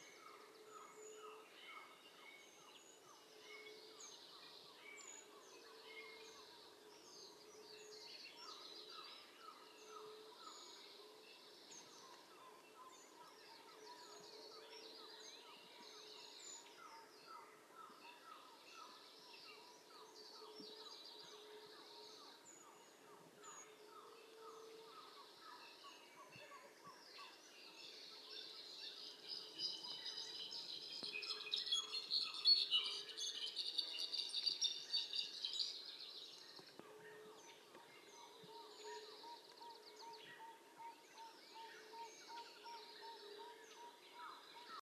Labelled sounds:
Mountain Trogon (Trogon mexicanus)
- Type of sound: song